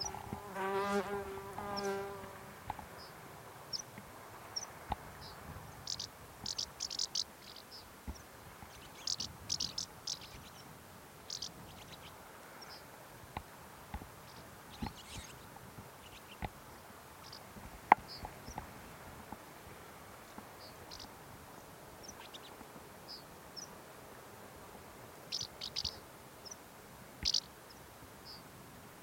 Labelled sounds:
Common House Martin (Delichon urbicum)